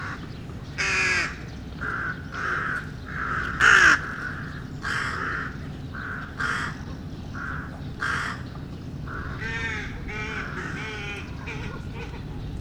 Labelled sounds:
Rook (Corvus frugilegus)
- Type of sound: call
- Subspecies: pastinator
- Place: Ulaanbaatar, Xan-Uul, Ulaanbaatar, Mongolia
- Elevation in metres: 1200
- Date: 2023-05-21 10:10
- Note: Below a colony